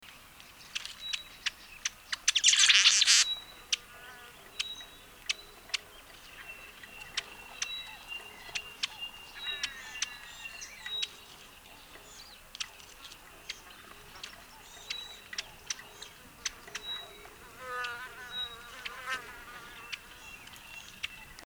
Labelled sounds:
Vitelline Masked Weaver (Ploceus vitellinus)
- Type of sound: call, song
- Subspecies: uluensis
- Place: Negele - Soda Road, 47 km east of Soda, Ethiopia
- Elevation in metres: 1200
- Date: 2015-01-05 11:50
- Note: a little bit of song and calls from the same bird as in XC268896